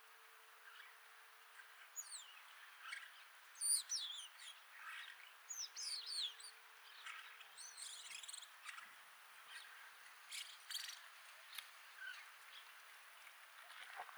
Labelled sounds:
Chestnut-bellied Starling (Lamprotornis pulcher)
- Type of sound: song